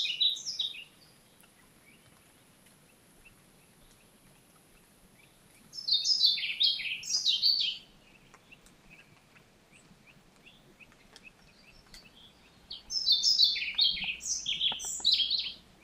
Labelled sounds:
European Pied Flycatcher (Ficedula hypoleuca)
- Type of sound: song